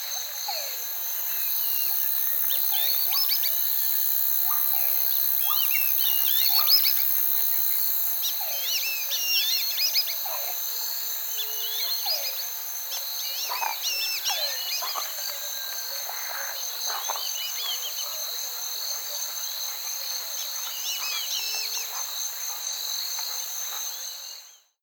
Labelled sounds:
Black-bellied Whistling Duck (Dendrocygna autumnalis)
- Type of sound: flight call
- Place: Mana Dulce, Cundinamarca, Colombia
- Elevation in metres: 380
- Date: 2020-03-31 18:00